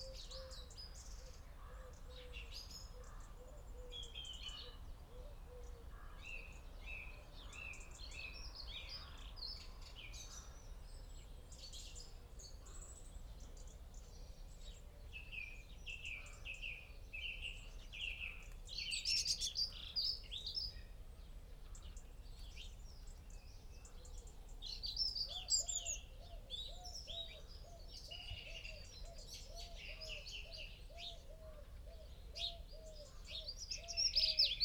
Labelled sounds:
Dunnock (Prunella modularis)